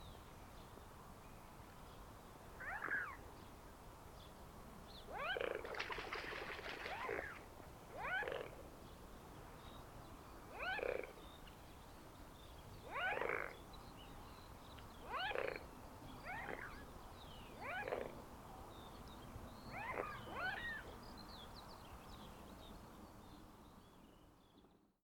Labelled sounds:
Mute Swan (Cygnus olor)
- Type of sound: call
- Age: adult
- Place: Arrondissement de Fontenay-le-Comte (near Lairoux), Vendée, Pays de la Loire, France
- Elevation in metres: 0
- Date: 2022-02-25 11:00
- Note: On a flood-meadow